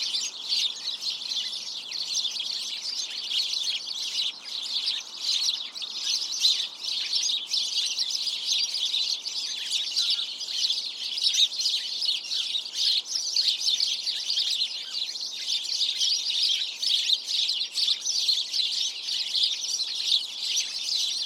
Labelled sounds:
House Sparrow (Passer domesticus)